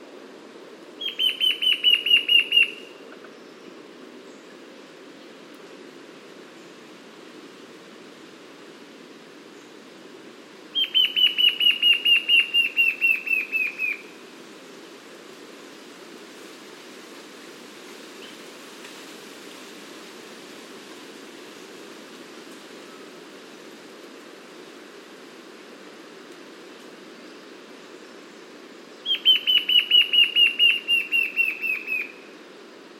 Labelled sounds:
Fringe-backed Fire-eye (Pyriglena atra)
- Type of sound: song
- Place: Crasto Forest, Sergipe, Brazil
- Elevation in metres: 30
- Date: 2017-03-14 15:00